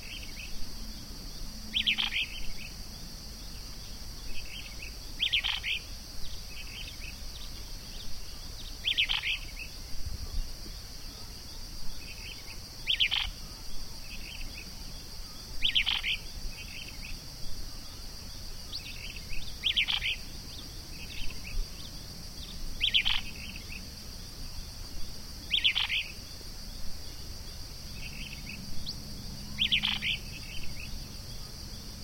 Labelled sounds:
Small-billed Elaenia (Elaenia parvirostris)
- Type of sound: song